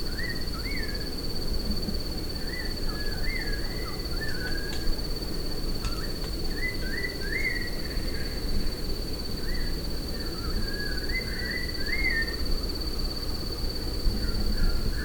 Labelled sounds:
Chestnut-hooded Laughingthrush (Pterorhinus treacheri)
- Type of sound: song